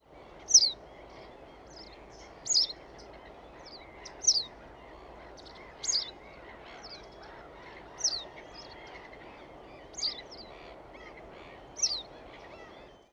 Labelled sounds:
White Wagtail (Motacilla alba)
- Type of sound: call
- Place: Lövöbådan, Västerbottens län, Sweden
- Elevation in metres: 0
- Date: 2019-04-26 06:30